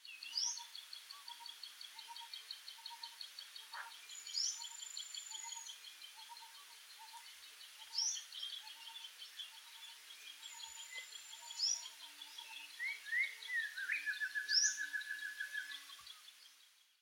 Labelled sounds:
Olive-backed Sunbird (Cinnyris jugularis)
- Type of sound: call
- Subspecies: flammaxillaris
- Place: Bang Phra reservoir, Chon Buri, Thailand
- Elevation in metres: 30
- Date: 2016-05-22 15:00